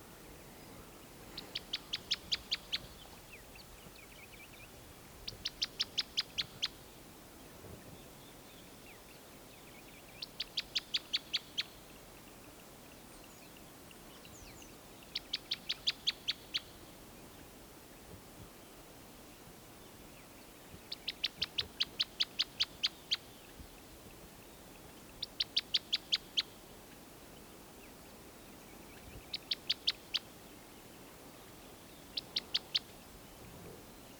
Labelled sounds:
White-throated Tyrannulet (Mecocerculus leucophrys)
- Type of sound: call
- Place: Cundinamarca, Guasca, Reserva Forestal Río Blanco, Finca Carpatos, Palacio, Colombia
- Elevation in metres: 3000
- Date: 2016-04-06 08:00